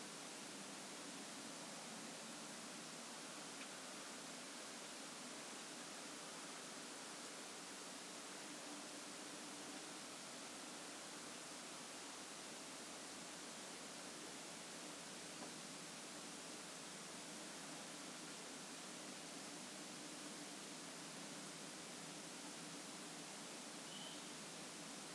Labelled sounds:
Water Rail (Rallus aquaticus)
- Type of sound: nocturnal flight call